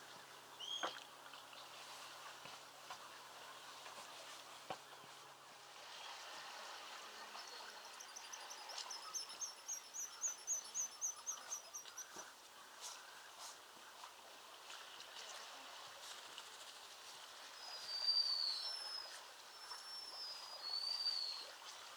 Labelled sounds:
Black Guillemot (Cepphus grylle)